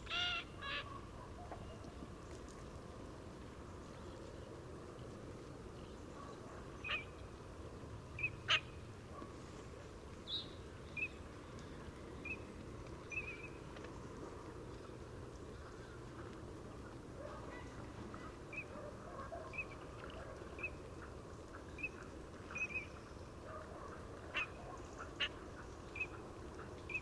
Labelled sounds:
Eurasian Teal (Anas crecca)
- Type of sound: call